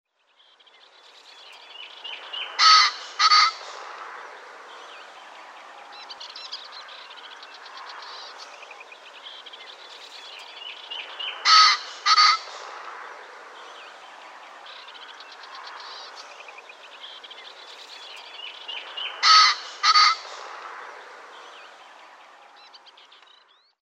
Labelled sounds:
Common Pheasant (Phasianus colchicus)
- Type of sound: song
- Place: Bukhara, Uzbekistan
- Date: 2007-05-15